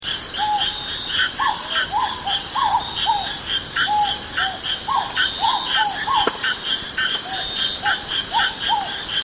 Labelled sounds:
Luzon Hawk-Owl (Ninox philippensis)
- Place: Hamut, Baliuag, Sierra Madre Mountains, Luzon, Philippines
- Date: 2009-05-15 20:30